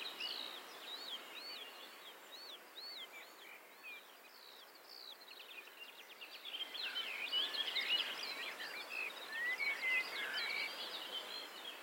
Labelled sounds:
Eurasian Skylark (Alauda arvensis)
- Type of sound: song